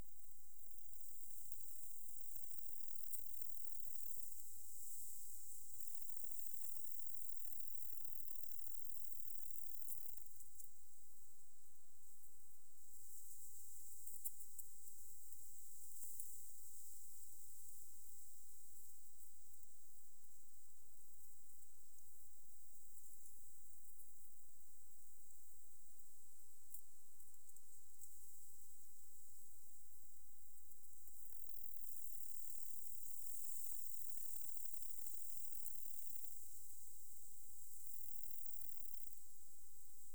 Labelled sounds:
Long-winged Conehead (Conocephalus fuscus)
- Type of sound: calling song
- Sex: male
- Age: adult
- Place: Vlorë, Orikum, surr. Marmiroi Church, 27.VII.2023 loc. 1, Albania
- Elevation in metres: 1
- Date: 2023-07-27 11:05